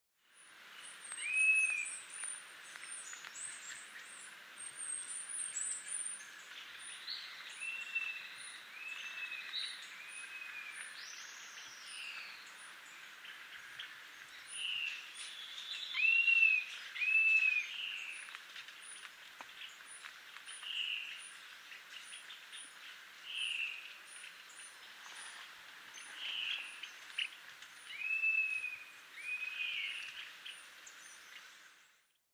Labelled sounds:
Spectacled Tyrannulet (Zimmerius improbus)
- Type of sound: call
- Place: Chamicero del Perijá Proaves Reserve, Cesar, Colombia
- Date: 2021-11-12 05:45